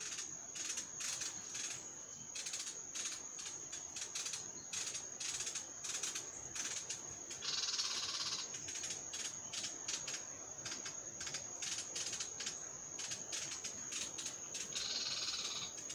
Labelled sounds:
Bay Wren (Cantorchilus nigricapillus)
- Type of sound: call